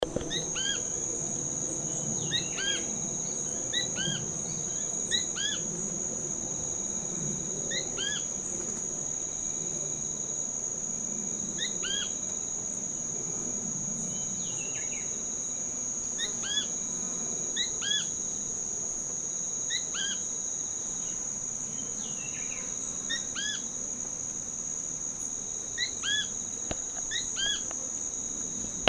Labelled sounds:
Stripe-breasted Spinetail (Synallaxis cinnamomea)
- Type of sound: call
- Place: Laguna Tabacal, Colombia
- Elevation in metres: 1600
- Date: 2015-01-14 15:30